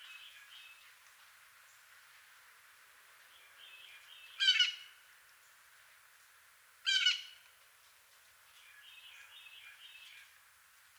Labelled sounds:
Blue Jay (Cyanocitta cristata)
- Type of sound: call